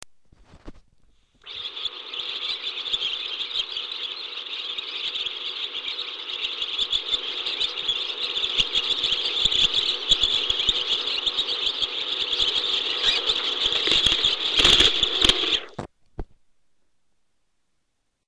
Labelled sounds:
Barn Swallow (Hirundo rustica)
- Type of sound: call
- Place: Woodville Tradding store, South Africa
- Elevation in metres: 261
- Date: 2011-04-04